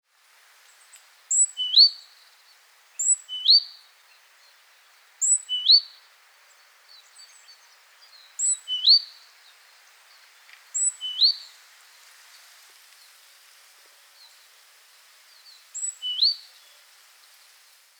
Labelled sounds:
Great Tit (Parus major)
- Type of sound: call, song
- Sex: male
- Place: Gmina Lipowiec Kościelny, mławski, mazowieckie, Poland
- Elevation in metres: 160
- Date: 2017-03-01 09:30